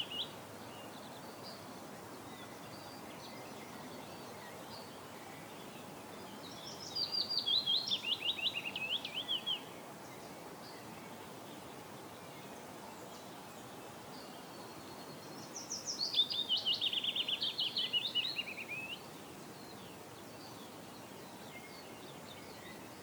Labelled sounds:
Willow Warbler (Phylloscopus trochilus)
- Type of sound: song